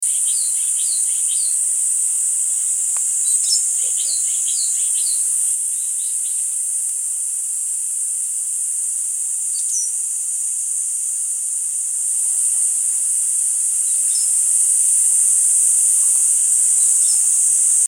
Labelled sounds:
Japanese Tit (Parus minor)
- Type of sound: song
- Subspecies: nigriloris
- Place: Ishigaki, Okinawa Prefecture, Japan
- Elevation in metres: 90
- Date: 2013-06-11 17:00